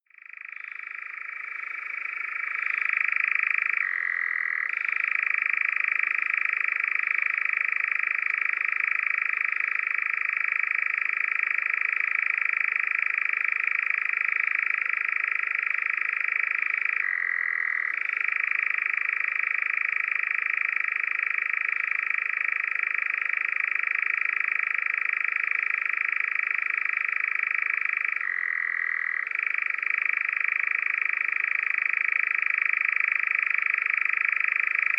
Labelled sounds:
European Nightjar (Caprimulgus europaeus)
- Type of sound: call, song
- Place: Bleekersvallei (near De Koog), Texel, Noord-Holland, Netherlands
- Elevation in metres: 10
- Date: 2021-05-28 23:22